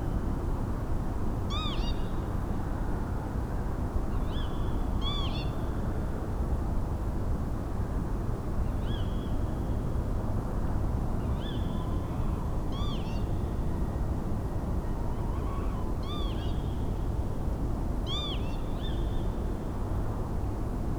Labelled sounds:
Northern Lapwing (Vanellus vanellus)
- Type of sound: nocturnal flight call
- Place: Fléron, Liège, Wallonie, Belgium
- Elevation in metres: 200
- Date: 2023-09-26 04:56